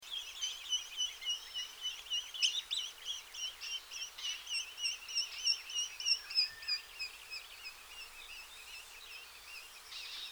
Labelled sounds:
Eurasian Golden Oriole (Oriolus oriolus)
- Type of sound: call
- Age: nestling
- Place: Bald Mountain village (okolice wsi Łysa góra), Poland
- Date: 2012-06-14 06:37
- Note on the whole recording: call of nestlings in the nest - fed by female and male, finished by alarm of female and male